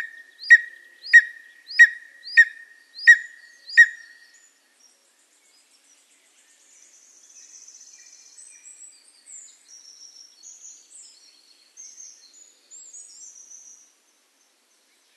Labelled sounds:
Greater Spotted Eagle (Clanga clanga)
- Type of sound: call